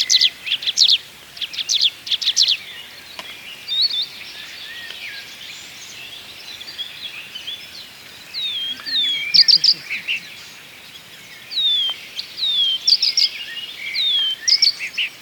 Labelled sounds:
Blyth's Reed Warbler (Acrocephalus dumetorum)
- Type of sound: song